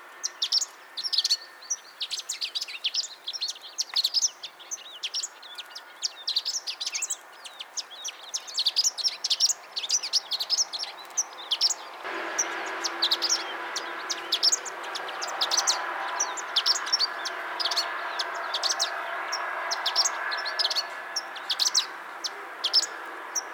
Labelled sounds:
Giant Conebill (Conirostrum binghami)
- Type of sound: song